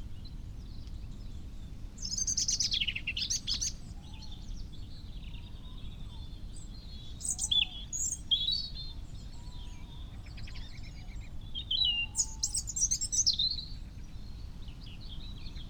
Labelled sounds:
European Robin (Erithacus rubecula)
- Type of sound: song